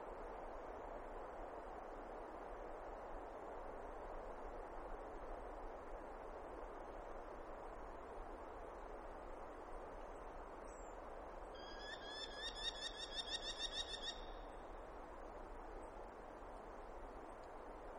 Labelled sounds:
Merlin (Falco columbarius)
- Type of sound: call
- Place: Walker Lake North, Alaska, United States
- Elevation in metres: 214
- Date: 2014-07-18